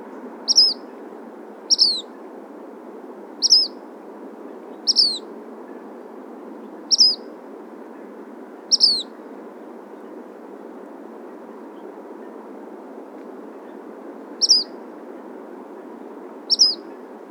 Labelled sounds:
Black Phoebe (Sayornis nigricans)
- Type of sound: song